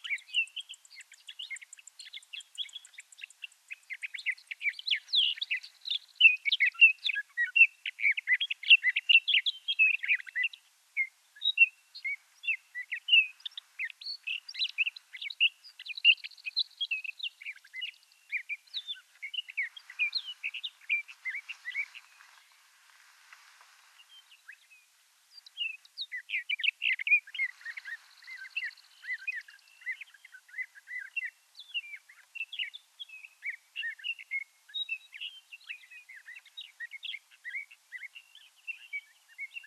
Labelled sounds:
Sage Thrasher (Oreoscoptes montanus)
- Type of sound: song